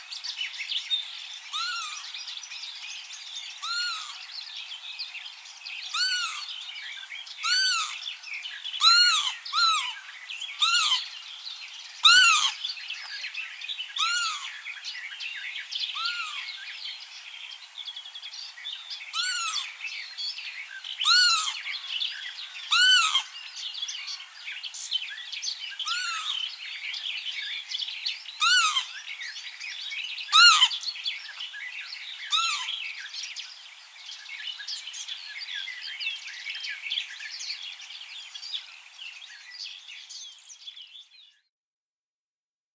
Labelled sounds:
Northern Lapwing (Vanellus vanellus)
- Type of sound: flight call